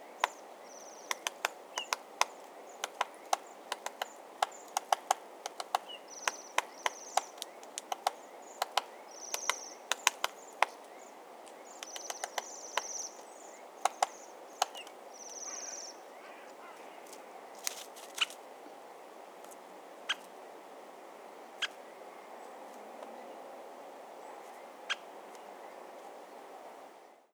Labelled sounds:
White-backed Woodpecker (Dendrocopos leucotos)
- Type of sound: call